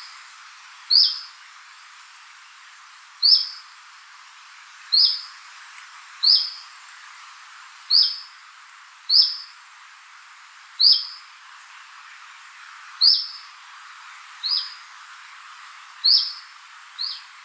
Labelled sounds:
Common Chiffchaff (Phylloscopus collybita)
- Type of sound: call